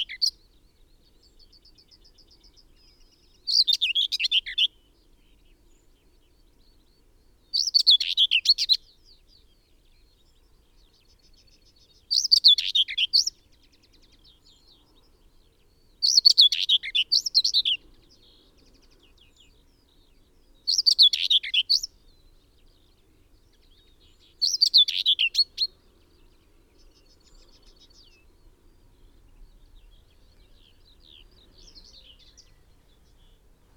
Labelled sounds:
Common Whitethroat (Curruca communis)
- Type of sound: song